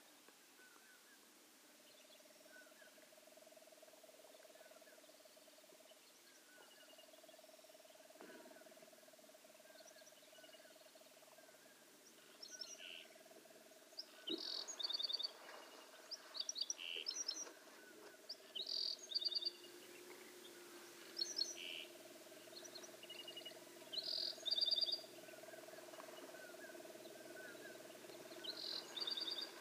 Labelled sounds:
Lesser Nighthawk (Chordeiles acutipennis)
- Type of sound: song